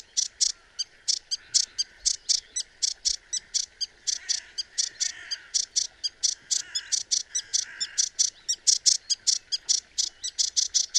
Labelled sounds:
Sedge Warbler (Acrocephalus schoenobaenus)
- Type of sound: song